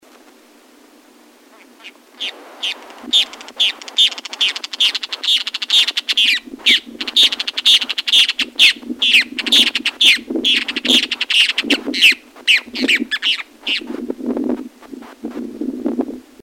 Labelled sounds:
Caatinga Cacholote (Pseudoseisura cristata)
- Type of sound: call, song
- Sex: female, male
- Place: Canudos, Bahia, Brazil
- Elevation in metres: 400
- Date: 2012-11-29 09:00